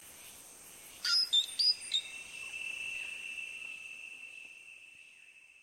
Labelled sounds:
Giant Cowbird (Molothrus oryzivorus)
- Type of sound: song
- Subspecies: oryzivorus
- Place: Angoulème, Mana, French Guiana
- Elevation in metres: 50
- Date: 2017-09-02 15:00
- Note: 2 birds singing intermittently